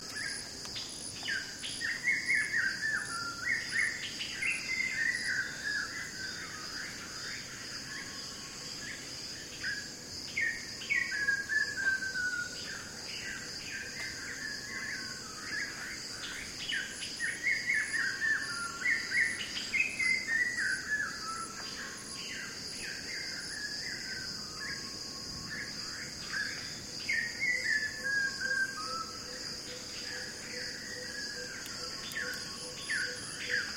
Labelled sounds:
Grey-headed Bristlebill (Bleda canicapillus)
- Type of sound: song
- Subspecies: canicapillus
- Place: Parc National du Banco, Ivory Coast
- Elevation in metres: 30
- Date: 2016-11-20 12:00
- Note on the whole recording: Two birds singing. Stormy weather. Front bird is the same as in XC343781